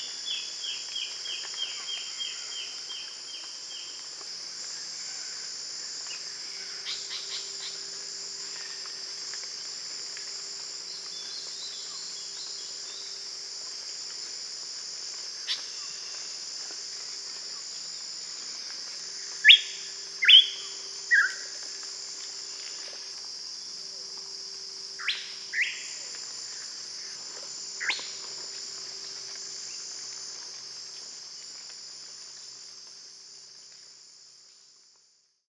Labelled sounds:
Raja Ampat Pitohui (Pitohui cerviniventris)